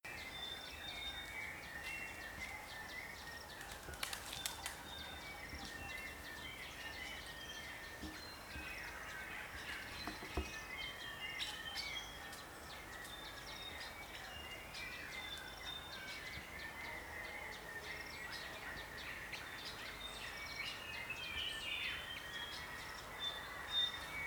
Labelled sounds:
Brown-throated Wattle-eye (Platysteira cyanea)
- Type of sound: song
- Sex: male
- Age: adult
- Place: Yaounde, Bastos, near to WWF headquarters, Cameroon
- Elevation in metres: 800
- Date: 2019-02-28 07:00
- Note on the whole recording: Male heard on vegetation on the border of the trail. my guess for the distance is 20 meters